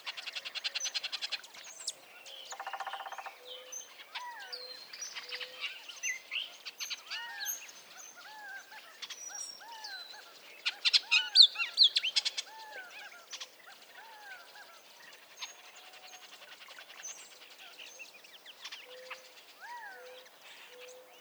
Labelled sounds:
Bullock's Oriole (Icterus bullockii)